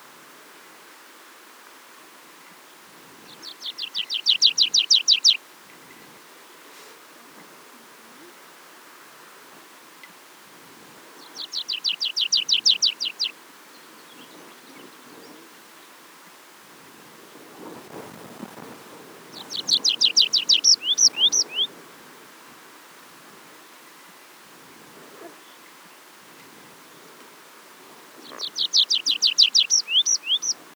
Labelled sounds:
Tree Pipit (Anthus trivialis)
- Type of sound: song